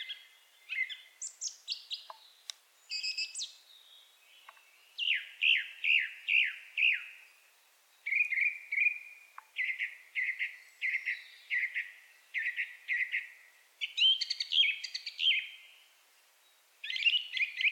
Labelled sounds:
Song Thrush (Turdus philomelos)
- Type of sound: song